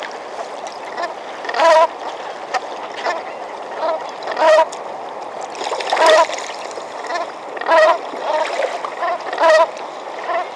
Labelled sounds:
Brant Goose (Branta bernicla)
- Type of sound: call
- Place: Rivedoux-Plage, Charente-Maritime, Nouvelle-Aquitaine, France
- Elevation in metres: 0
- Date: 2023-11-25 18:00